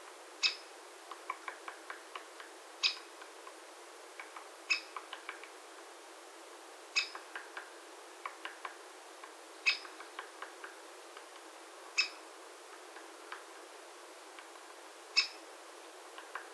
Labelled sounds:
Great Spotted Woodpecker (Dendrocopos major)